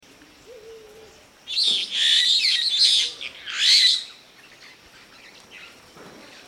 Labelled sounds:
Red-bellied Parrot (Poicephalus rufiventris)
- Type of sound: call
- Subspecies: rufiventris
- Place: voi, Kenya
- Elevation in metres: 550
- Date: 2016-11-19 15:30